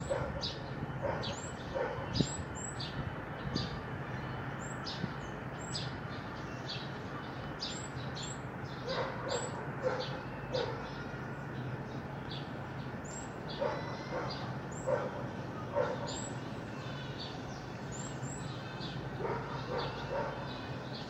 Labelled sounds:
Goldcrest (Regulus regulus)
- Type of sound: call
- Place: Observatorielunden (near Stockholm), Stockholm Municipality, Stockholms län, Sweden
- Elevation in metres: 40
- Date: 2023-10-06 08:45